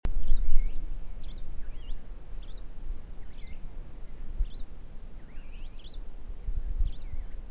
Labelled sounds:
Yemen Serin (Crithagra menachensis)
- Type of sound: call
- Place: Dhofar Governorate, Oman
- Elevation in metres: 850
- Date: 2018-03-16 14:00